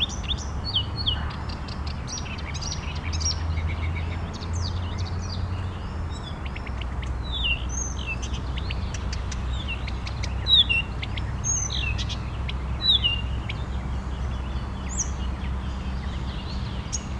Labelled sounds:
Blyth's Reed Warbler (Acrocephalus dumetorum)
- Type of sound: song